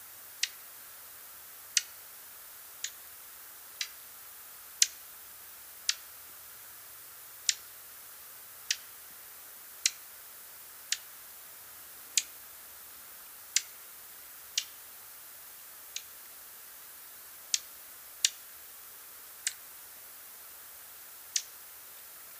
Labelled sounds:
Dark-eyed Junco (Junco hyemalis)
- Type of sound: call